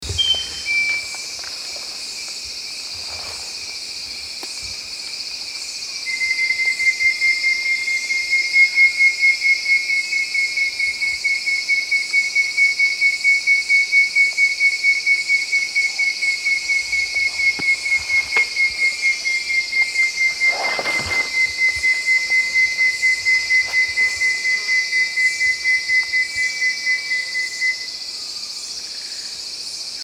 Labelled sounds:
Southern Nightingale-Wren (Microcerculus marginatus)
- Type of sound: song
- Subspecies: marginatus
- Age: adult
- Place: Rio Javarí, AM. Reserva Natural Palmarí, Brazil
- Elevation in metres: 80
- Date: 2020-09-23 07:00